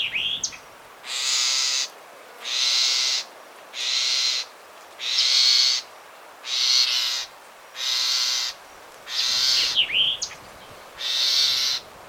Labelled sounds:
Thick-billed Vireo (Vireo crassirostris)
- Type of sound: call